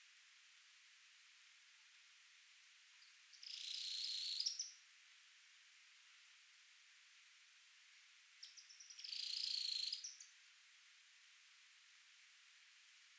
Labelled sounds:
Cream-winged Cinclodes (Cinclodes albiventris)
- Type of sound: call